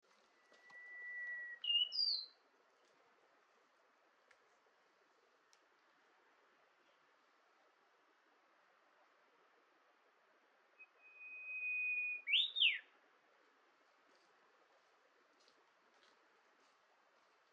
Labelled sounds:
Brown-flanked Bush Warbler (Horornis fortipes)
- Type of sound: song
- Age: adult
- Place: Big Jinshan Island, Shanghai, China
- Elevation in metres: 40
- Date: 2021-06-04 10:36